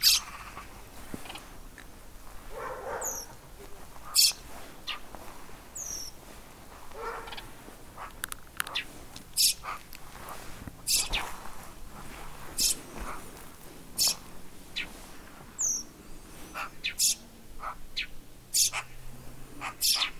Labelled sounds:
Eurasian Tree Sparrow (Passer montanus)